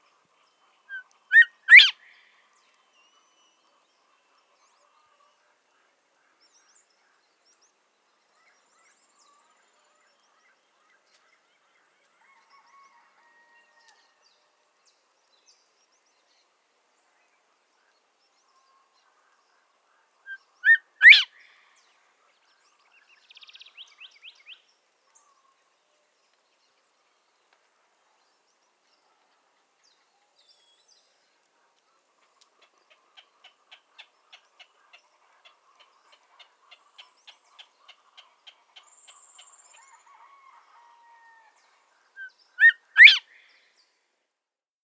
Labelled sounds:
Crested Bobwhite (Colinus cristatus)
- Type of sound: song
- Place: Mana Dulce, Cundinamarca, Colombia
- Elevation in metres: 380
- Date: 2020-06-08 17:30